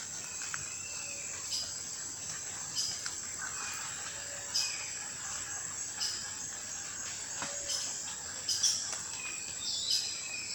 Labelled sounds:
Blue-black Grosbeak (Cyanoloxia cyanoides)
- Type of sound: call